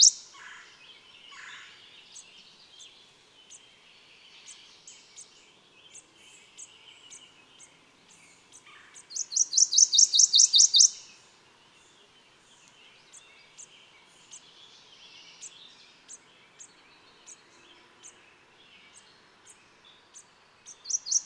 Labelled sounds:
Prothonotary Warbler (Protonotaria citrea)